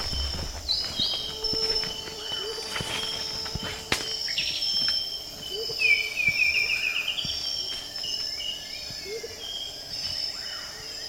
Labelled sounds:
Lawrence's Thrush (Turdus lawrencii)